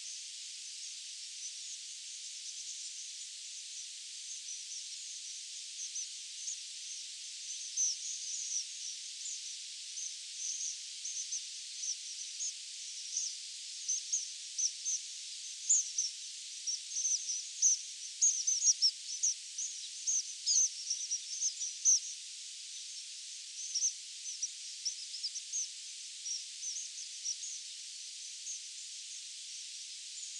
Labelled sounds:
Tree Pipit (Anthus trivialis)
- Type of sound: call